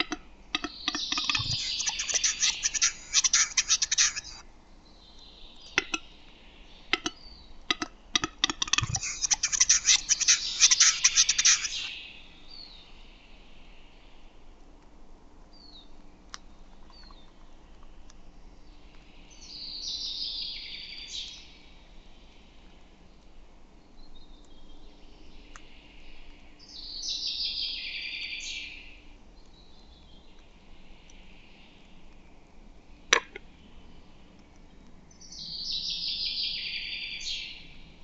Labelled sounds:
Western Capercaillie (Tetrao urogallus)